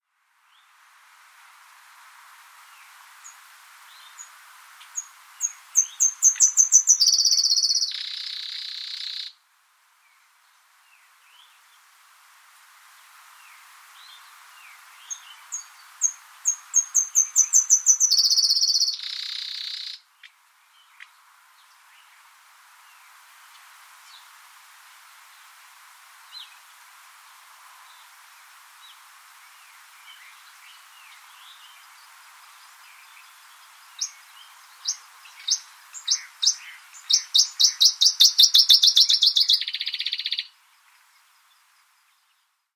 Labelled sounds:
Knysna Warbler (Bradypterus sylvaticus)
- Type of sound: alarm call, song
- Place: Port Alfred, Eastern Cape, South Africa
- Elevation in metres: 0
- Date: 2016-09-07 15:25